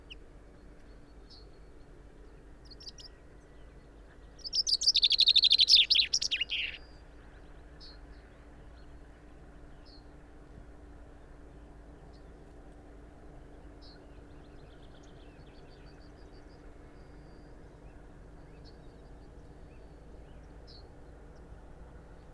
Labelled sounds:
Common Chaffinch (Fringilla coelebs)
- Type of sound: song
- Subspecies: coelebs
- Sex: male
- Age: adult
- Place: Ryedale District (near West Lutton), North Yorkshire, England, United Kingdom
- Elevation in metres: 100
- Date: 2021-03-05 07:40